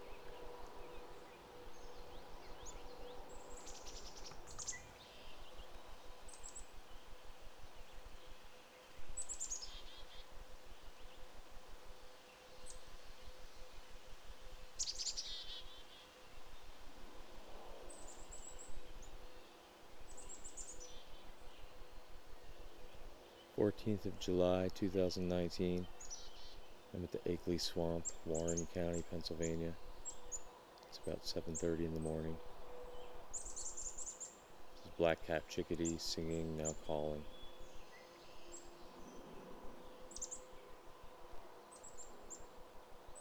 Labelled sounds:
Black-capped Chickadee (Poecile atricapillus)